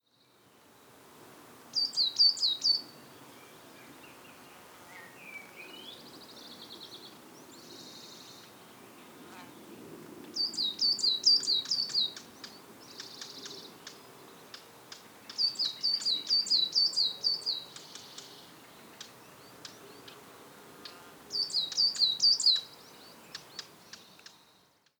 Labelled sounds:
Coal Tit (Periparus ater)
- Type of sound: song
- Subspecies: ater
- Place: Saint-Vallier-de-Thiey, Alpes-Maritimes, Provence-Alpes-Côte d'Azur, France
- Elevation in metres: 1000
- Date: 2015-05-09 11:30
- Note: High-pass filter (1000Hz, 6bB)